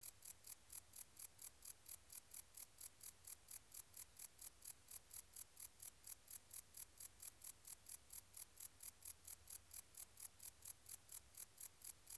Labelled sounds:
Bog Bush-cricket (Metrioptera brachyptera)
- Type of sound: calling song
- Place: Pampelse zand, Netherlands
- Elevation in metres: 38
- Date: 1993-07-20